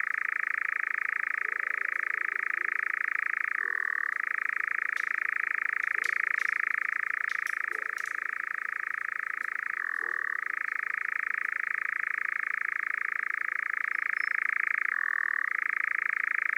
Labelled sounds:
European Nightjar (Caprimulgus europaeus)
- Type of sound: song